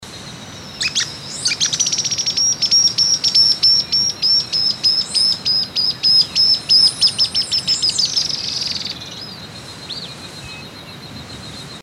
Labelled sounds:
Line-cheeked Spinetail (Cranioleuca antisiensis)
- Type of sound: chatter
- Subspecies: antisiensis
- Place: Azuay: Cebadillas 8 km SSE Pucará, Ecuador
- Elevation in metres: 2000
- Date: 1998-11-22 06:25